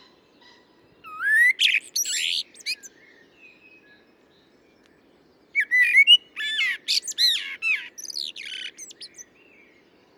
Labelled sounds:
Common Blackbird (Turdus merula)
- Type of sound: song